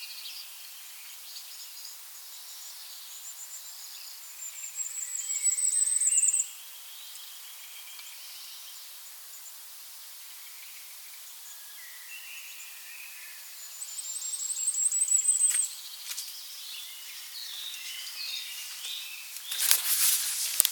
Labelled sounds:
Common Firecrest (Regulus ignicapilla)